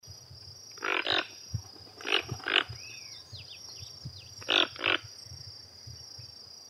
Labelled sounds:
Toco Toucan (Ramphastos toco)
- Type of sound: song
- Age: adult
- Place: Patrocínio, Minas Gerais State, Brazil
- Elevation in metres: 950
- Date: 2022-04-01 07:00